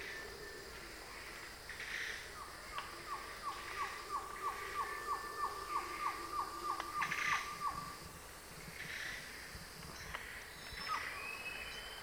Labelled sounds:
Pavonine Quetzal (Pharomachrus pavoninus)
- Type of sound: song